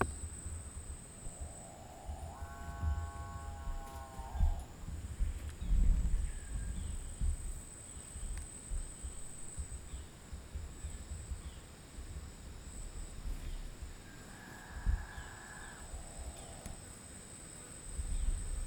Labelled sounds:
Capuchinbird (Perissocephalus tricolor)
- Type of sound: song
- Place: Boven Suriname, Sipaliwini, Suriname
- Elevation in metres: 90
- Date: 2017-12-07 14:35
- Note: Lekking male, 2 more males nearby